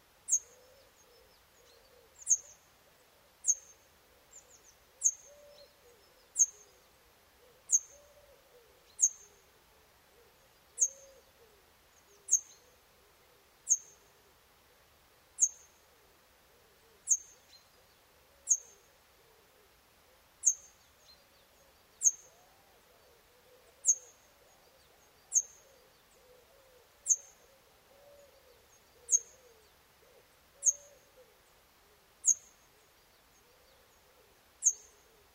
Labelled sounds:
Cirl Bunting (Emberiza cirlus)